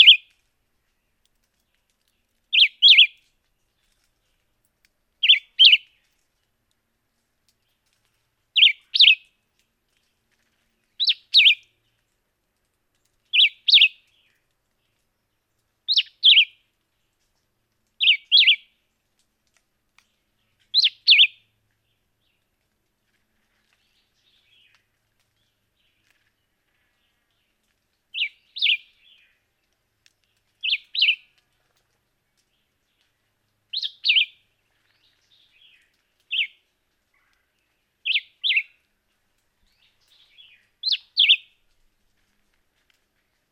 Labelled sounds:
Black-whiskered Vireo (Vireo altiloquus)
- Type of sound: song